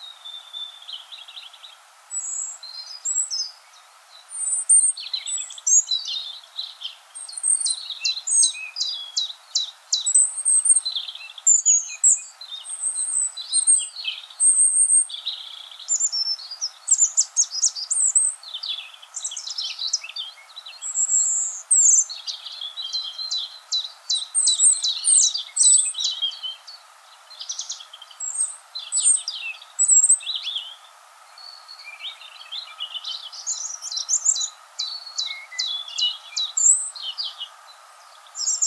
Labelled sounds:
European Robin (Erithacus rubecula)